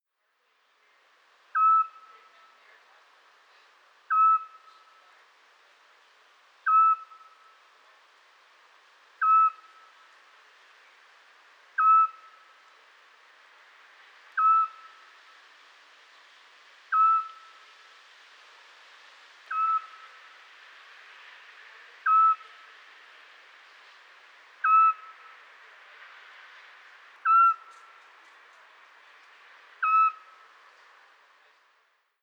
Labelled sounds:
Eurasian Scops Owl (Otus scops)
- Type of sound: song
- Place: Delft, Delft, Zuid-Holland, Netherlands
- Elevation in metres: 0
- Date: 2021-05-31 23:38